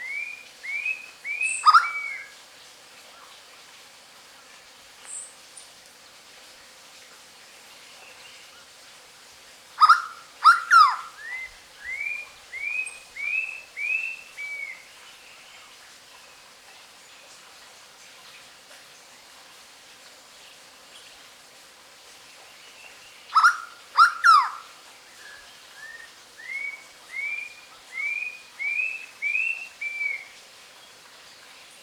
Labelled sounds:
Hooded Berryeater (Carpornis cucullata)
- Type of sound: song